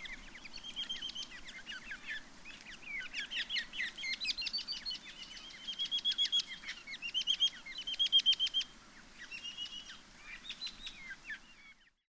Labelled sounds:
Chestnut-crowned Babbler (Pomatostomus ruficeps)
- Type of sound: call